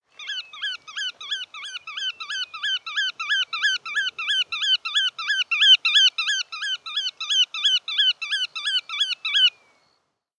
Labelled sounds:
Bar-tailed Godwit (Limosa lapponica)
- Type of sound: song
- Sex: male
- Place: Övre Soppero, Kiruna Municipality, Norrbottens län, Sweden
- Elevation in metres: 380
- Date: 2021-06-01 08:00
- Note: Undisclosed locality within larger area